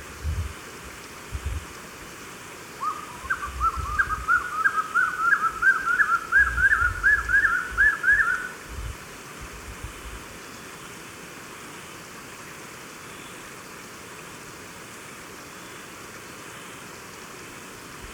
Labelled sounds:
Lyre-tailed Nightjar (Uropsalis lyra)
- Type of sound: song